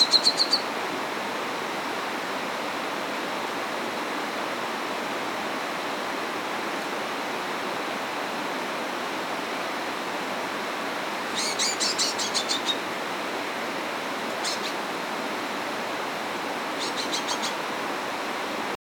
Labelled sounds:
Luzon Sunbird (Aethopyga jefferyi)
- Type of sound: call